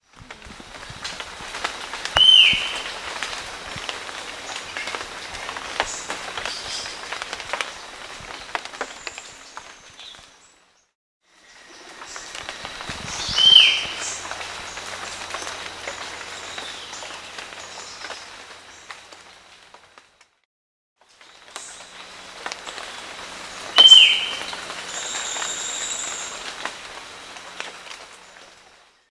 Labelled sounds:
Black-throated Shrike-Tanager (Lanio aurantius)
- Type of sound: call
- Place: Chan Chich Lodge, Belize
- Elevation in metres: 140
- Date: 2014-12-27 07:00